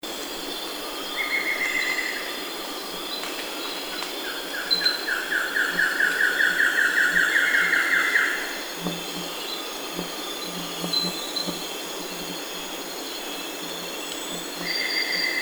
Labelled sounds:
Amazonian Barred Woodcreeper (Dendrocolaptes certhia)
- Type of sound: song
- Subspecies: juruanus
- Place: Ramal Seringal Cachoeira, Xapuri, Acre, Brazil
- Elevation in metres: 260
- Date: 2013-06-25 06:30